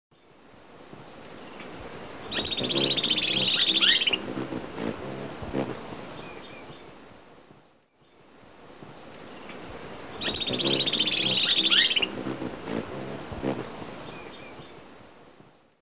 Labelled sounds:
White-booted Racket-tail (Ocreatus underwoodii)
- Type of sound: call
- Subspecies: melanantherus
- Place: Nariño: La Planada, Colombia
- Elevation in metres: 1800